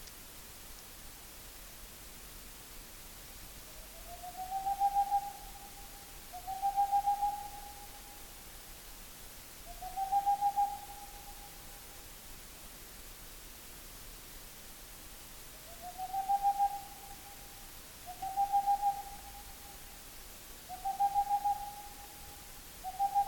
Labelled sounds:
Boreal Owl (Aegolius funereus)
- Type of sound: song